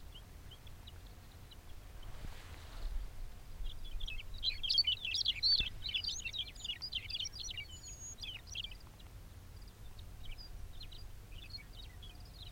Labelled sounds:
Thick-billed Longspur (Rhynchophanes mccownii)
- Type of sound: song
- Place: Kevin Rim, Toole County, Montana, United States
- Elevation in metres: 1200
- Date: 2014-06-15 10:02